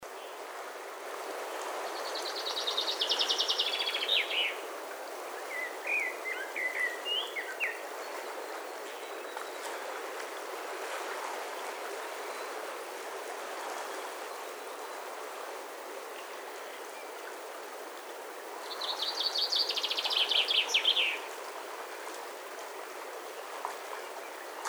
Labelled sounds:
Common Chaffinch (Fringilla coelebs)
- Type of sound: song
- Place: Akaroa, Canterbury, New Zealand
- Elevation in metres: 0
- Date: 2014-12-05 19:30
- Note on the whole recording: Natural song from an unseen bird about 10m up in exotic pines along beach